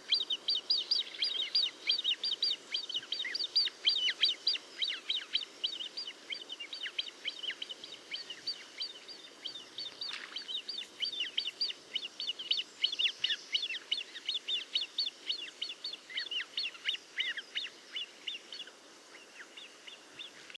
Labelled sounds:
Great Crested Grebe (Podiceps cristatus)
- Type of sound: call